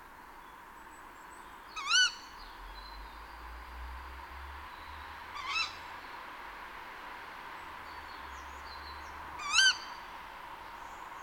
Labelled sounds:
Tawny Owl (Strix aluco)
- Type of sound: call